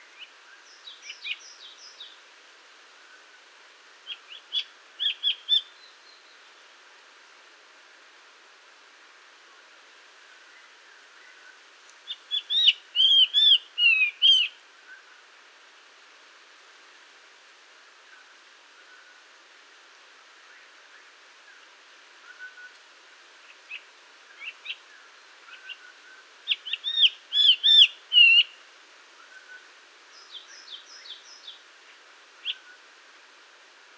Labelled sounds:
Black-winged Cuckooshrike (Lalage melaschistos)
- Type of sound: song